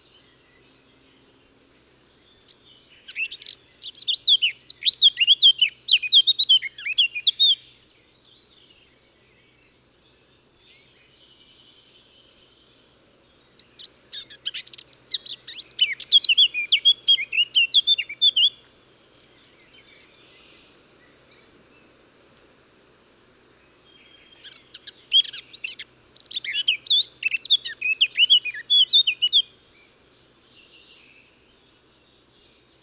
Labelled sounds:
Eurasian Blackcap (Sylvia atricapilla)
- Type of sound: song